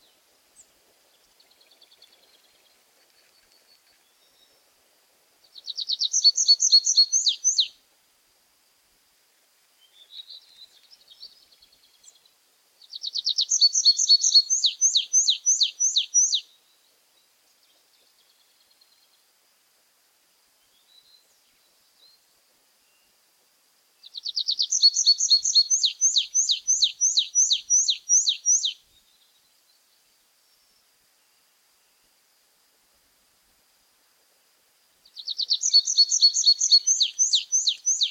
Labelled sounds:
Semicollared Flycatcher (Ficedula semitorquata)
- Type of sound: song